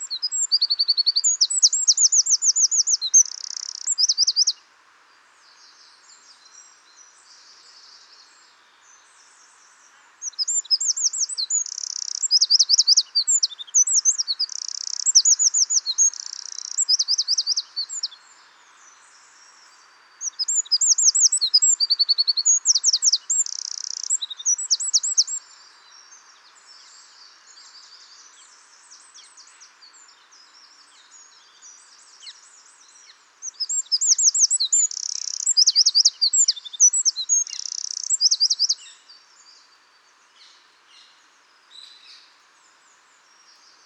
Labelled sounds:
Eurasian Wren (Troglodytes troglodytes)
- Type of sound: song